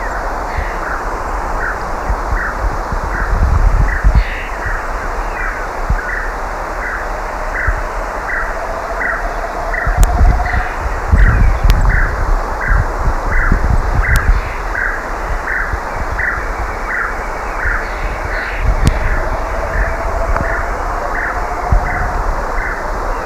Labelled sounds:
Tawny-breasted Tinamou (Nothocercus julius)
- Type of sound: Song
- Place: Yanacocha Reserve, Pichincha, Ecuador
- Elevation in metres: 3500
- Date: 1996-11-10